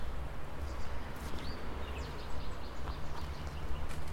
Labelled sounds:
Cetti's Warbler (Cettia cetti)
- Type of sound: call, subsong
- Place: Baix Camp (near Cambrils), Tarragona, Catalunya, Spain
- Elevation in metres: 0
- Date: 2020-06-13 11:30